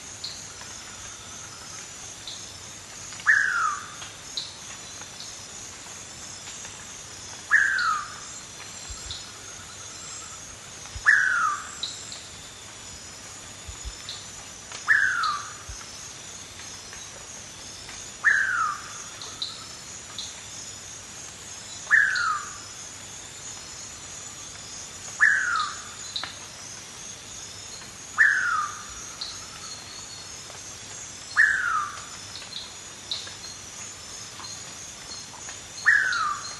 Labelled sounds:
Ocellated Poorwill (Nyctiphrynus ocellatus)
- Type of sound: song